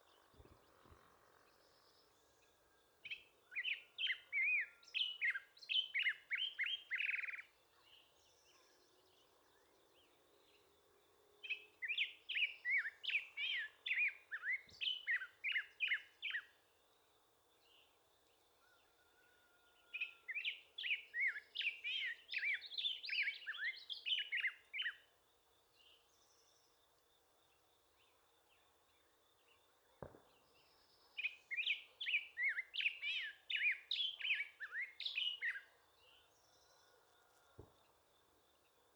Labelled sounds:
Black-headed Grosbeak (Pheucticus melanocephalus)
- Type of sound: song